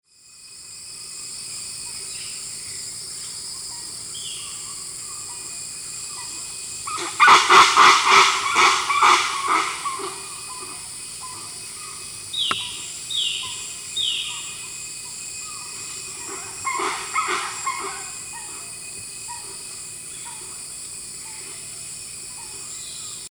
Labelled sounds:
Spix's Guan (Penelope jacquacu)
- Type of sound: call
- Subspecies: jacquacu
- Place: Sucumbíos: 'Sacha Lodge', n bank Río Napo, Ecuador
- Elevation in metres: 230
- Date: 1995-02-11 09:30